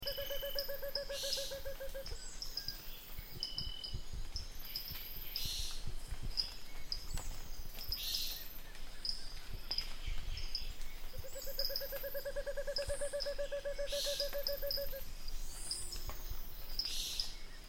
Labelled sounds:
Cinnamon Screech Owl (Megascops petersoni)
- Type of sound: song
- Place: La Esperanza-Amazonas, Peru
- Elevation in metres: 2129
- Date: 2014-04-09 06:10
- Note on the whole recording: Bird – seen: yes. Playback- used: not. Habitat: Perched to four meters of height, in the understory